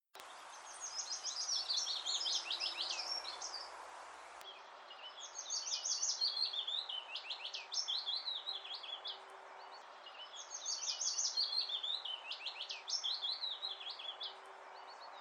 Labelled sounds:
Willow Warbler (Phylloscopus trochilus)
- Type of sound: song
- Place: Arrondissement de Guingamp (near Pléhédel), Côtes-d'Armor, Brittany, France
- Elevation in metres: 100
- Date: 2021-04-03 09:00